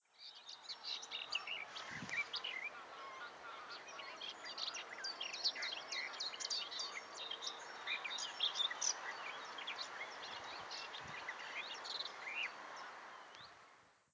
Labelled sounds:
Garden Warbler (Sylvia borin)
- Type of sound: song
- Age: adult
- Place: Arnhem, Arnhem, Gelderland, Netherlands
- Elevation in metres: 10
- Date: 2020-04-20 11:20
- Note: Recorded with mobile phone